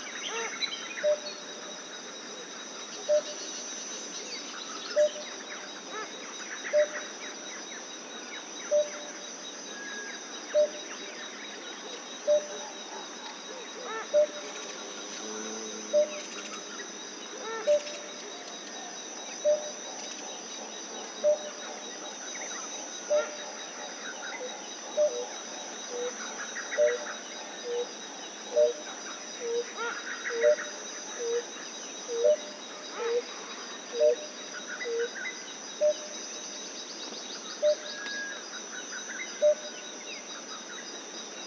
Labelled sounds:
Yellow-billed Barbet (Trachyphonus purpuratus)
- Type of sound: song